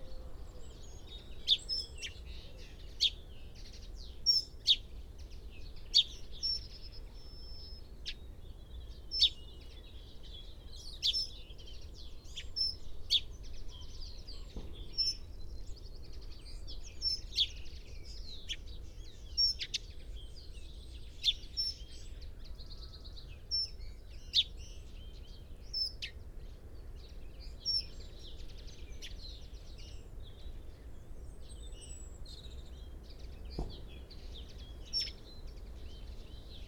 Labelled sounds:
Eurasian Tree Sparrow (Passer montanus)
- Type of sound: call